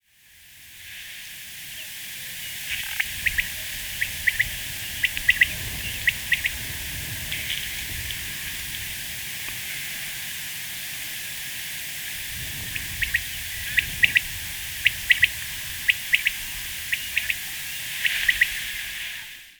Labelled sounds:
Common Quail (Coturnix coturnix)
- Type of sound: song
- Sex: male
- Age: adult
- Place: Skive, Skive Municipality, Central Denmark Region, Denmark
- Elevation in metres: 10
- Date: 2022-06-15 22:55
- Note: Low frequency noise reduced through EQ